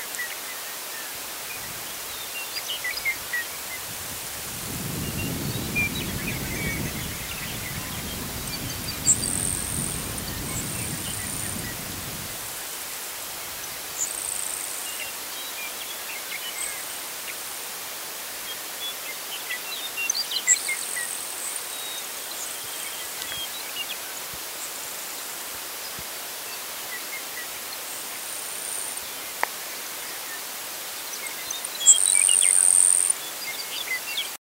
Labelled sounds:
Grasshopper Sparrow (Ammodramus savannarum)
- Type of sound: song